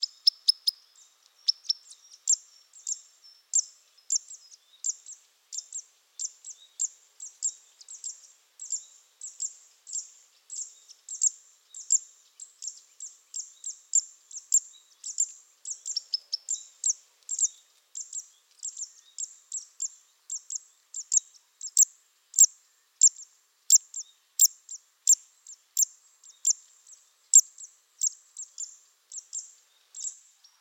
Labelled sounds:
Zitting Cisticola (Cisticola juncidis)
- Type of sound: alarm call, call, song
- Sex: male
- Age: adult
- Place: Arrondissement de Guéret (near Saint-Fiel), Creuse, Nouvelle-Aquitaine, France
- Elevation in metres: 340
- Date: 2021-08-14 08:00